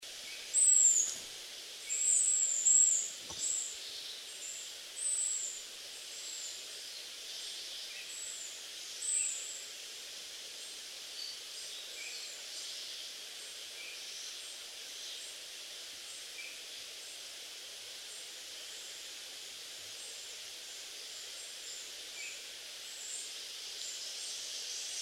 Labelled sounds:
Tit Berrypecker (Oreocharis arfaki)
- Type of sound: call
- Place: Kumul Lodge, Enga province, Papua New Guinea
- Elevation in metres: 2800
- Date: 2007-07-03 13:54
- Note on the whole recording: Two birds, both vocalizing nearby. Bad footwork sounds